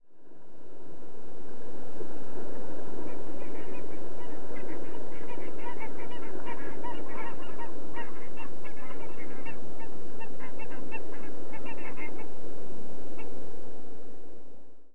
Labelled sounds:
Barnacle Goose (Branta leucopsis)
- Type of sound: nocturnal flight call
- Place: Landsort, Nynäshamn Municipality, Stockholms län, Sweden
- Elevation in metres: 10
- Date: 2023-04-09 02:30
- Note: Nocturnally migrating flock